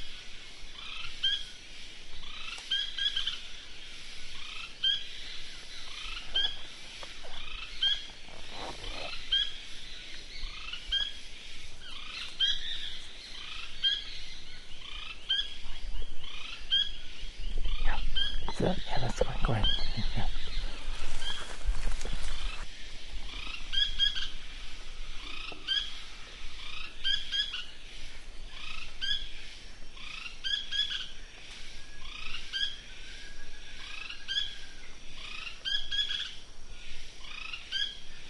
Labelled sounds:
Chestnut-throated Spinetail (Synallaxis cherriei)
- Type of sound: song